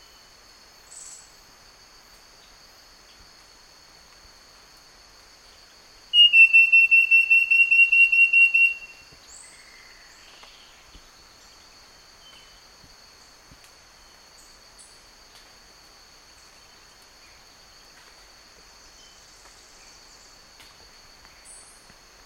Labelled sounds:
Wing-banded Wren (Microcerculus bambla)
- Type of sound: song